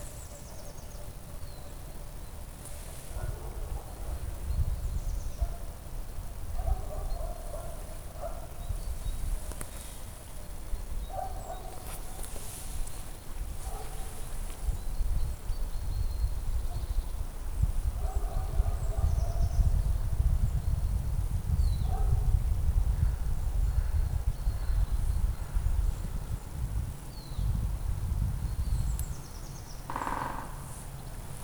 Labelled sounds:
Great Spotted Woodpecker (Dendrocopos major)